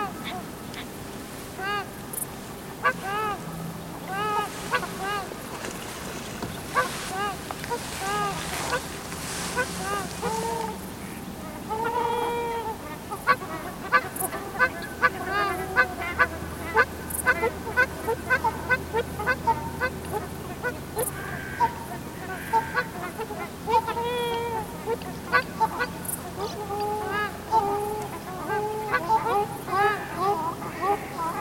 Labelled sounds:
Ruddy Shelduck (Tadorna ferruginea)